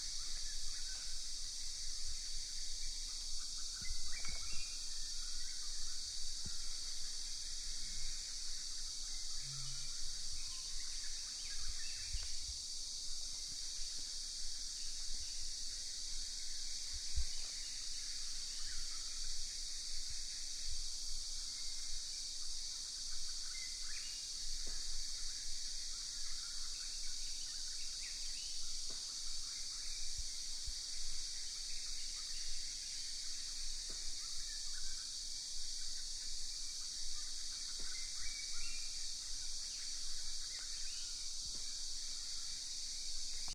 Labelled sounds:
Pel's Fishing Owl (Scotopelia peli)
- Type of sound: song
- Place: Swamp Camp, PN de los Altos de Nsork, Wele-Nzas, Equatorial Guinea
- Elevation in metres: 550
- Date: 2014-12-15 15:30
- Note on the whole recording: Distant recording of a Pel's Fishing-Owl at the edge of a Palm Swamp in lowland rainforest. The bird was calling sporadically throughout both of our days at this location. Notes are most audible in this recording at 0:10 and 0:21